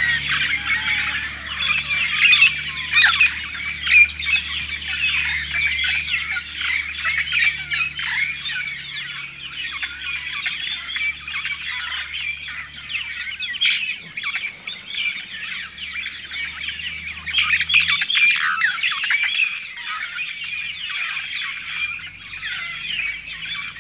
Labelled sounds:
Red-lored Amazon (Amazona autumnalis)
- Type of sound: call